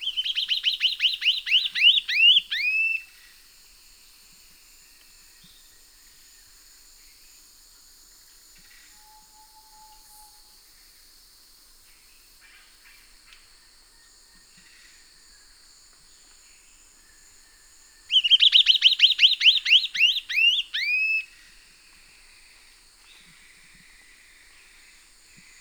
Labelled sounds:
Lunulated Antbird (Oneillornis lunulatus)
- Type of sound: song